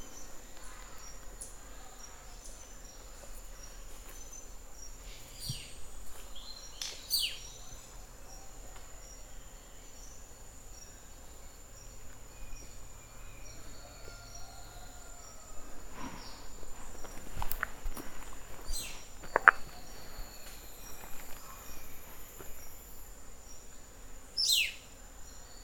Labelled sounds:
Orange-collared Manakin (Manacus aurantiacus)
- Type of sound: masl approx song